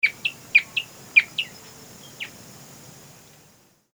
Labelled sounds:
Marsh Antwren (Formicivora acutirostris)
- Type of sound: canto
- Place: Pirizal de Morretes, Morretes-PR, Paraná, Brazil
- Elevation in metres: 7
- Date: 2017-08-02 10:15
- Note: remarks:Casal; habitat:Pirizal; recorder:Sony PCM-M10; microphone:Sennheiser ME-066; volume setting:6.; weather:Ensolarado